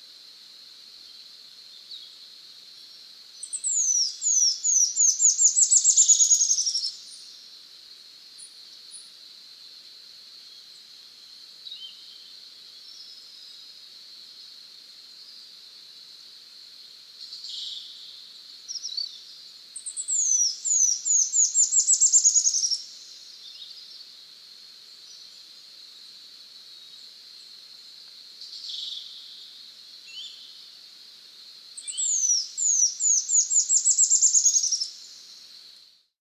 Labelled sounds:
Montane Woodcreeper (Lepidocolaptes lacrymiger)